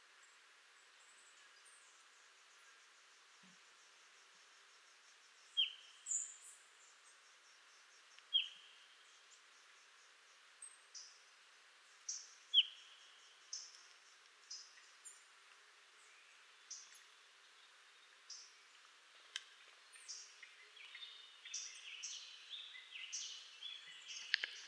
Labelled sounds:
Guatemalan Tyrannulet (Zimmerius vilissimus)
- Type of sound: call